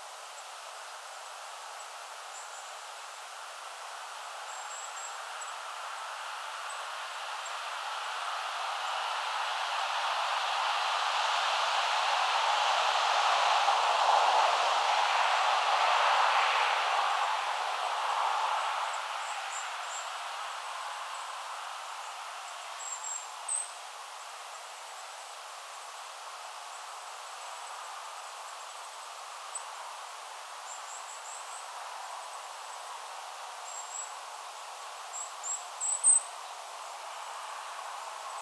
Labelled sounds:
Goldcrest (Regulus regulus)